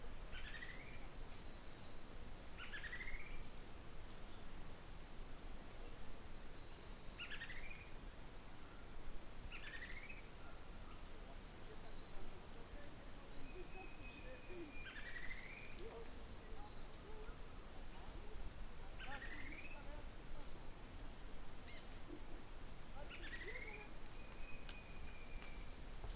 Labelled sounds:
Plain Antvireo (Dysithamnus mentalis)
- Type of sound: song
- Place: Rio Bonito de Baixo - Nova Friburgo - RJ, Brazil
- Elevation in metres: 900
- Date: 2016-06-25 10:35
- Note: Montane forest canopy